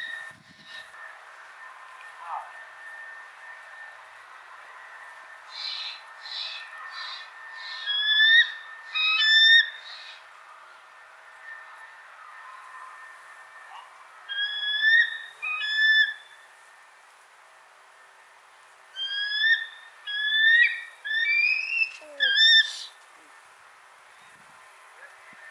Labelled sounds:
Bald Eagle (Haliaeetus leucocephalus)
- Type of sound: call